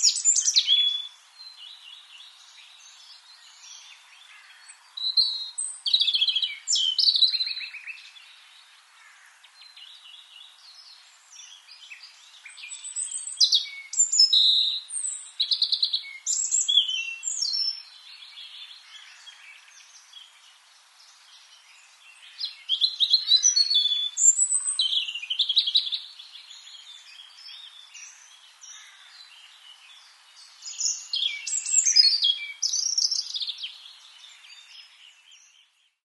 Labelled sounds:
European Robin (Erithacus rubecula)
- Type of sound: song